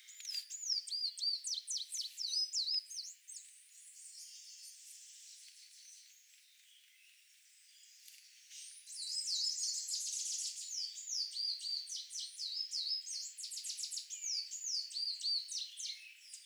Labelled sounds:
Choco Brushfinch (Atlapetes crassus)
- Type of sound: song
- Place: Mindo (near San Carlos), Cantón San Miguel de Los Bancos, Pichincha, Ecuador
- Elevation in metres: 1500
- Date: 2023-08-07 10:30